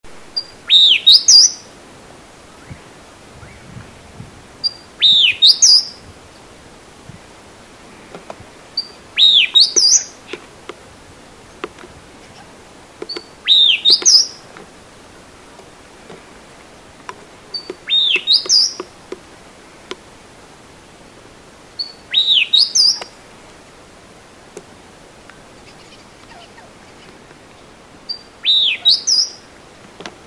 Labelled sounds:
Eastern Bristlebird (Dasyornis brachypterus)
- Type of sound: alarm call, call
- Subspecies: monoides
- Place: Barren Grounds, The Council of the Municipality of Kiama, New South Wales, Australia
- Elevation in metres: 650
- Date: 2015-01-31 07:30
- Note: Several assembled contact and/or alarm calls? from videos, and the wingbeats of a bird flying away, all close to or in a heathland